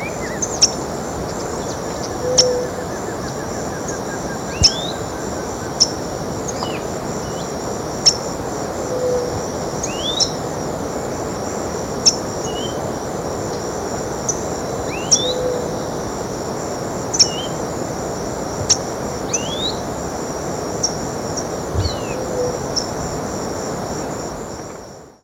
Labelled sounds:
Masked Crimson Tanager (Ramphocelus nigrogularis)
- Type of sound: call